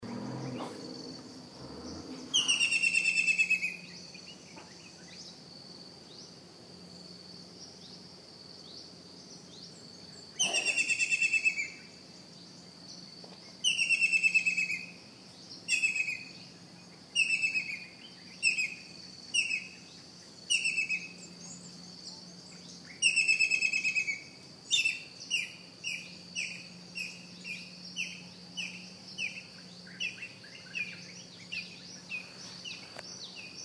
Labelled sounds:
White-throated Kingfisher (Halcyon smyrnensis)
- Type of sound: call, song
- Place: Island Yoga Retreat Center, Ko Yao Noi Island, Thailand
- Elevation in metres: 10
- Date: 2016-02-11 07:23